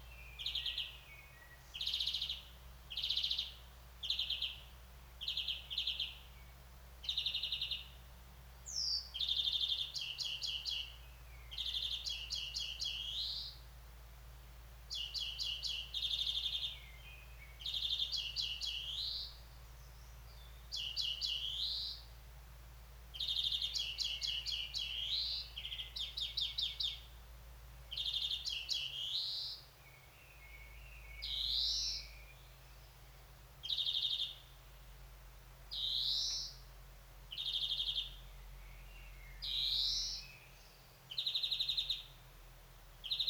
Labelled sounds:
European Greenfinch (Chloris chloris)
- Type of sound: song